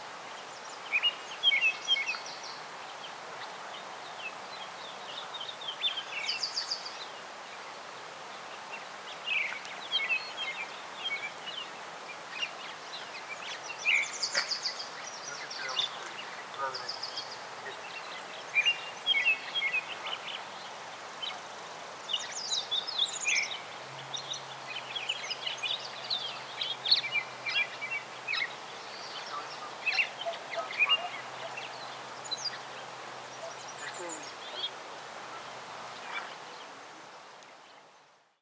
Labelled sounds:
Black Thrush (Turdus infuscatus)
- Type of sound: song